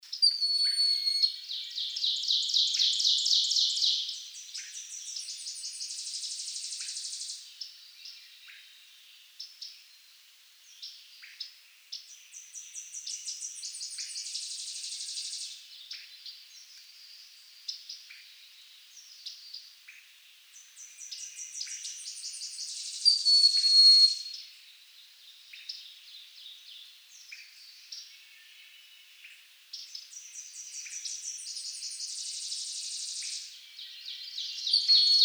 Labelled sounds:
Ovenbird (Seiurus aurocapilla)
- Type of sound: song
- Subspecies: aurocapilla
- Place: Beatton Provincial Park, British Columbia, Canada
- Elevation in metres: 700
- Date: 2014-06-18 05:55
- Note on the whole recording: Individual one of three recorded at this locality